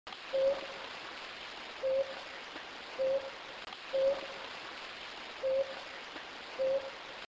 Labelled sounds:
Blue Ground Dove (Claravis pretiosa)
- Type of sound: Song
- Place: Santa Maria do Tocantins, Tocantins state, Brazil
- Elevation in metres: 300
- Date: 2007-01-25